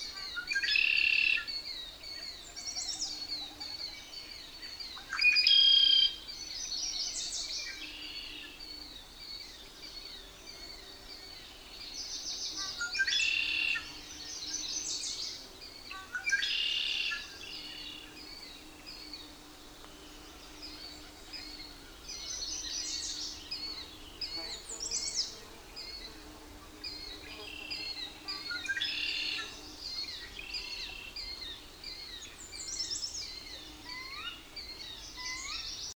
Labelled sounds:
Killdeer (Charadrius vociferus)
- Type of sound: call